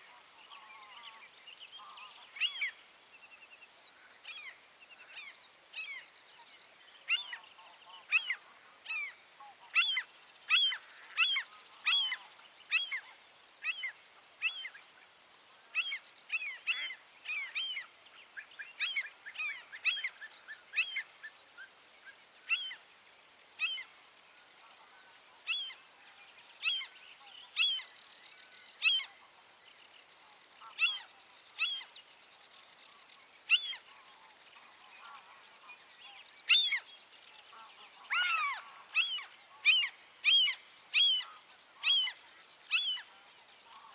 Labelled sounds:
Common Gull (Larus canus)
- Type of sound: alarm call